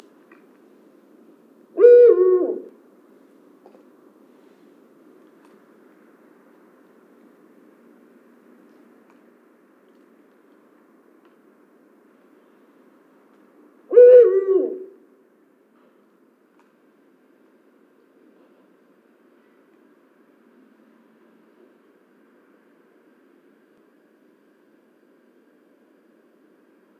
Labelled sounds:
Eurasian Eagle-Owl (Bubo bubo)
- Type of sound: song
- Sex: female
- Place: Torrita di Siena, Provincia di Siena, Toscana, Italy
- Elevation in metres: 340
- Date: 2017-03-13 02:00